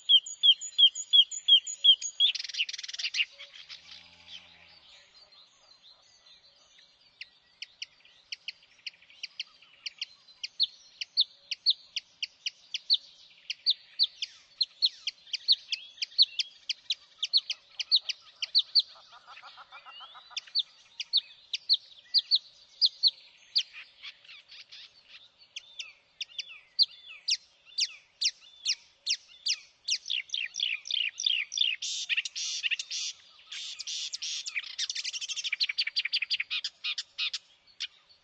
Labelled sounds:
Marsh Warbler (Acrocephalus palustris)
- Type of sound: song